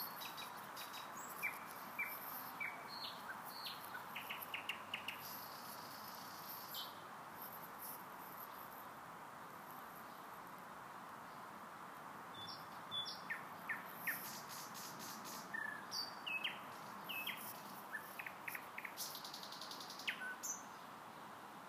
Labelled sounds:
Thrush Nightingale (Luscinia luscinia)
- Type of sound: song